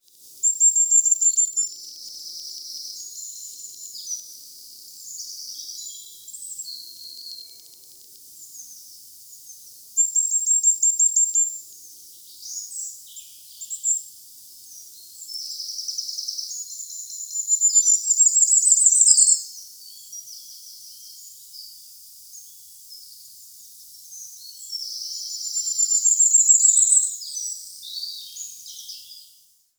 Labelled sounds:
Common Firecrest (Regulus ignicapilla)
- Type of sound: call, song
- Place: East Hertfordshire District, Hertfordshire, England, United Kingdom
- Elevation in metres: 90
- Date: 2024-03-21 09:35